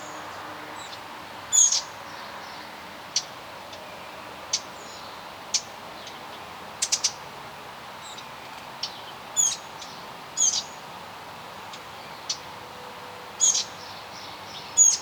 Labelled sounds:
Eurasian Blackcap (Sylvia atricapilla)
- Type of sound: begging call